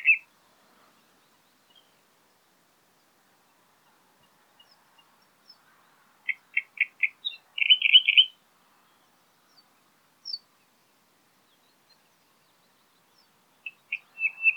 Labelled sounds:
Great Reed Warbler (Acrocephalus arundinaceus)
- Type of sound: song